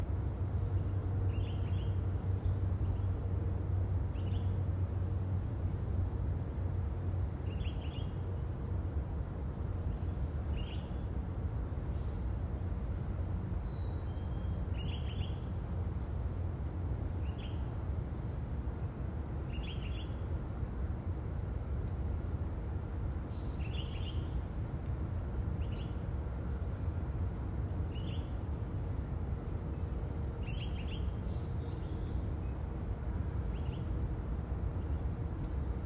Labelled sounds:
Pine Grosbeak (Pinicola enucleator)
- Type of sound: call
- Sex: female
- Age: adult
- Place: North Vancouver, Metro Vancouver, British Columbia, Canada
- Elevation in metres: 10
- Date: 2021-01-19 10:00